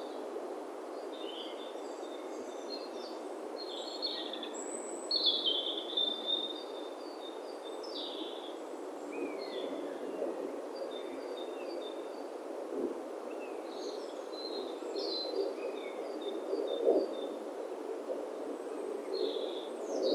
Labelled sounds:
European Robin (Erithacus rubecula)
- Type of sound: song